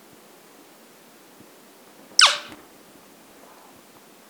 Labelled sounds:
Boreal Owl (Aegolius funereus)
- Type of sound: skiew
- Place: Clover Flats Campground, Yakima County, Washington, United States
- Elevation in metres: 1900
- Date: 2018-10-20 20:46
- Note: 80% certain on this one, but won't go 100% with Northern Saw Whet Owls also in the area. Vocalization is more similar to a Boreal Owl with a shorter duration and a more even volume intensity throughout the different tonal components of the call. Saw Whet skiews seem to be longer and more bottom end weighted. Bird was briefly sighted, but only as a silhouette as it flew by while giving this call